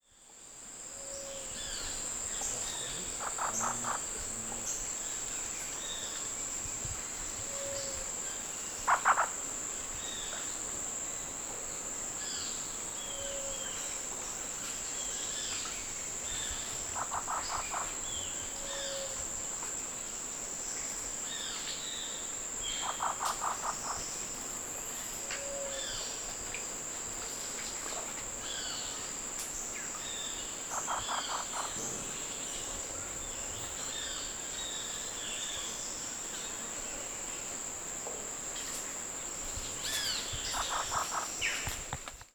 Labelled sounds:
Black-tailed Trogon (Trogon melanurus)
- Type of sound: call
- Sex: male
- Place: Reserva Natural Playa Guio, San José del Guaviare, Guaviare, Colombia
- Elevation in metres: 180
- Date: 2013-06-29 09:00
- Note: ID accurancy: 100%. Habitat: Second growth lowland forest. Code: 1088. TASCAM DR 100 MKII with internal mic